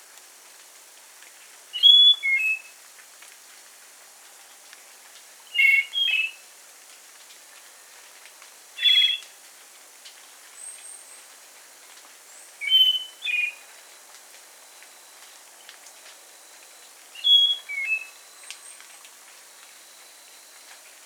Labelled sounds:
Speckled Nightingale-Thrush (Catharus maculatus)
- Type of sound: song